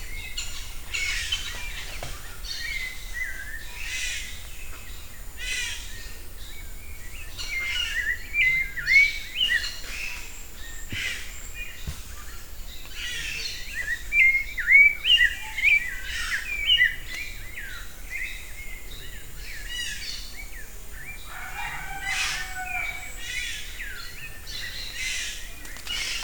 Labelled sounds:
Clay-colored Thrush (Turdus grayi)